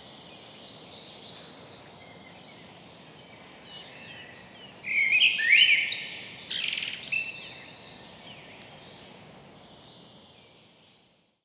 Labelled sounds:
Common Blackbird (Turdus merula)
- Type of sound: song